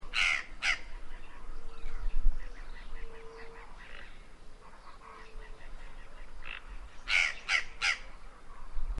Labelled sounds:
Purplish Jay (Cyanocorax cyanomelas)
- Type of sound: call
- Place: Pantanal Wildlife Center, MT, Brazil
- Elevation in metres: 110
- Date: 2011-09-01 06:17
- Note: A few hackles. Recorded on lodge grounds. Habitat is tropical deciduous woodland in dry season